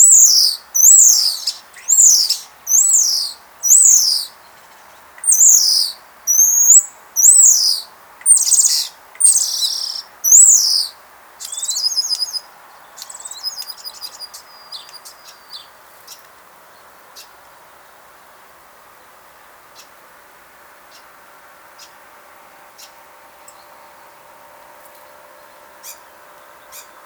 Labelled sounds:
Common Starling (Sturnus vulgaris)